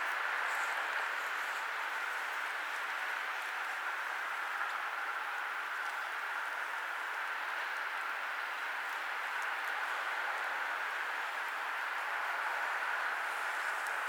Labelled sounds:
Red Crossbill (Loxia curvirostra)
- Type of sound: call